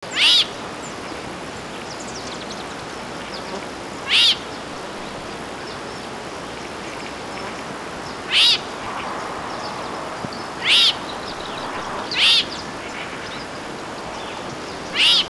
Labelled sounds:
Mourning Sierra Finch (Rhopospina fruticeti)
- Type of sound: call
- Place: Huacarpay surrounding area - Cusco, Peru
- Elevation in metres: 3130
- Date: 2008-01-20 07:00